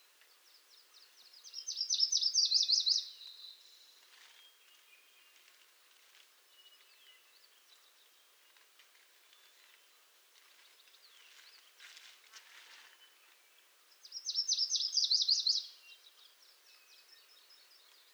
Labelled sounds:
Virginia's Warbler (Leiothlypis virginiae)
- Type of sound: song